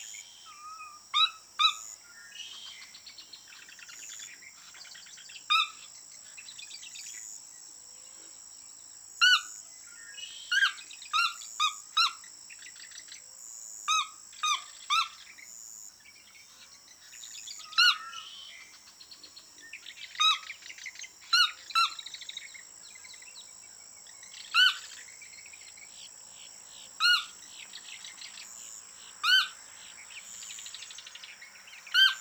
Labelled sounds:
Sora (Porzana carolina)
- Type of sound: call